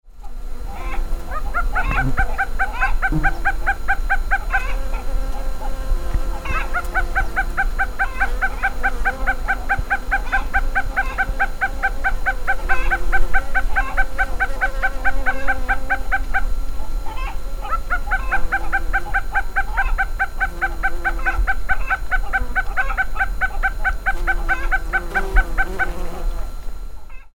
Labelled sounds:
Utcubamba Tapaculo (Scytalopus intermedius)
- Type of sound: song?
- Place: Chido Valley, Amazonas, Peru
- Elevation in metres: 2700
- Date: 2010-11-24 10:20
- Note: Seen, but ID by voice. Domestic chickens!